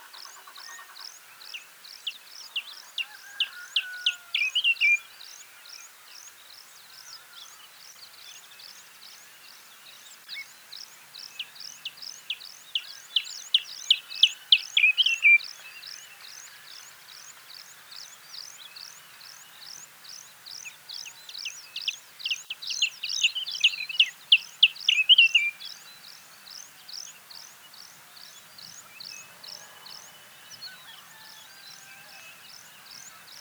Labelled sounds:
Moustached Grass Warbler (Melocichla mentalis)
- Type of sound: song